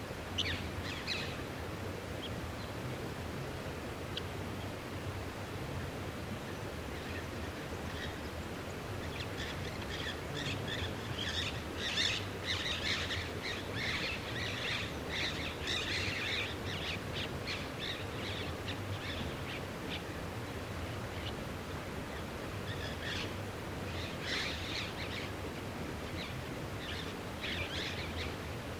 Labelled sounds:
Flame-winged Parakeet (Pyrrhura calliptera)
- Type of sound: call
- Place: Garagoa, RP El Secreto, Boyaca, Colombia
- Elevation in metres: 2000
- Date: 2003-04-17 8:23
- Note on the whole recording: Bandada de 8 individuos volando